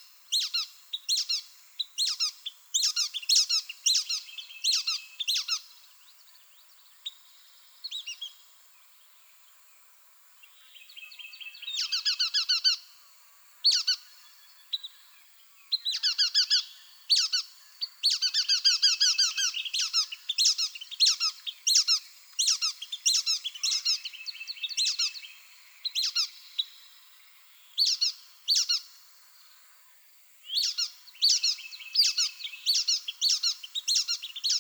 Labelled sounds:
Brown-headed Nuthatch (Sitta pusilla)